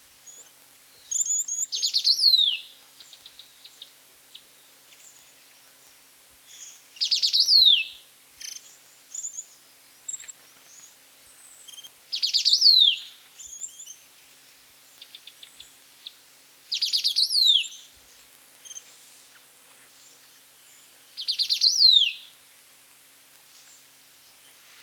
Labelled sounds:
Streaked Laughingthrush (Trochalopteron lineatum)